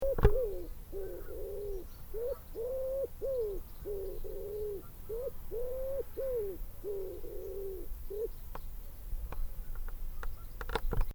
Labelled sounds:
Common Wood Pigeon (Columba palumbus)
- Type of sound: song
- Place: Great Britain (near Caldecott), Leicestershire, England, United Kingdom
- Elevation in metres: 70
- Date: 2019-07-24 09:00
- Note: Bird singing from uncut hedgerow